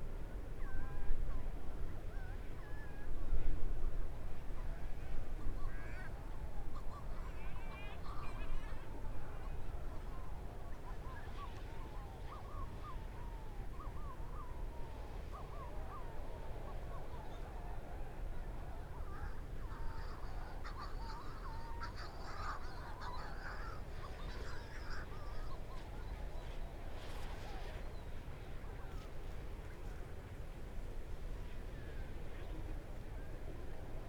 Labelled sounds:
Manx Shearwater (Puffinus puffinus)